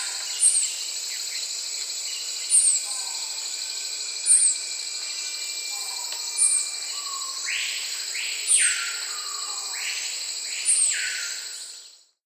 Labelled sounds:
Purple Honeycreeper (Cyanerpes caeruleus)
- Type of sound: call
- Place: Reserva Natural Palmarí, Rio Javarí, AM, Brazil
- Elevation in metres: 80
- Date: 2018-09-06 10:00